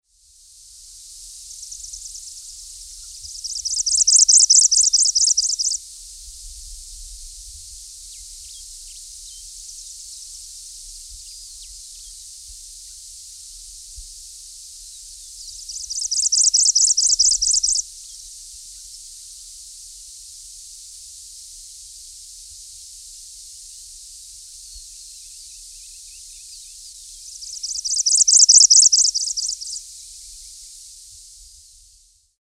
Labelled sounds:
Carbonated Sierra Finch (Porphyrospiza carbonaria)
- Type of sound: song
- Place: Puerto Madryn, Chubut, Argentina
- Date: 2003-11-30